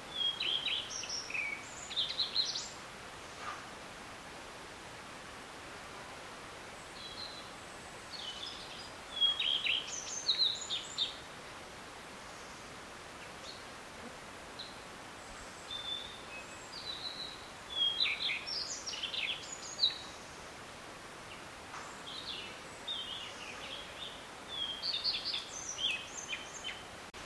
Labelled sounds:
Common Redstart (Phoenicurus phoenicurus)
- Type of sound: song